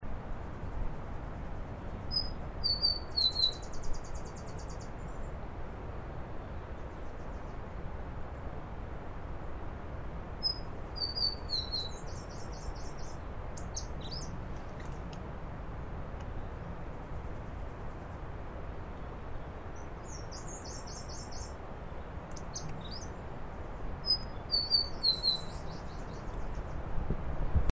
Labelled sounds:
Large-billed Leaf Warbler (Phylloscopus magnirostris)
- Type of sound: song
- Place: Dengsheng Valley, China
- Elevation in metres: 2900
- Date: 2021-07-06 12:30